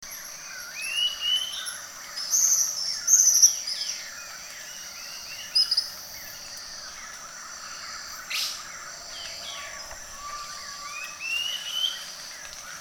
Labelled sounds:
Olivaceous Flatbill (Rhynchocyclus olivaceus)
- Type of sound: call
- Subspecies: aequinoctialis
- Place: Rio Branco, Parque Zoobotânico da Universidade Federal do Acre, Brazil
- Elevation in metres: 160
- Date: 2017-06-29 07:00
- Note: FCF02188 - Fonoteca Casa da Floresta